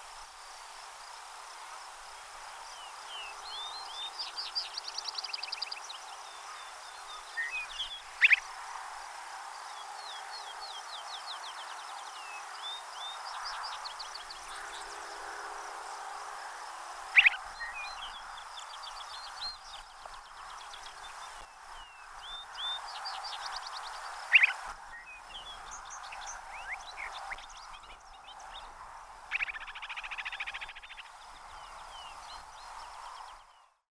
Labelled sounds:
Upland Sandpiper (Bartramia longicauda)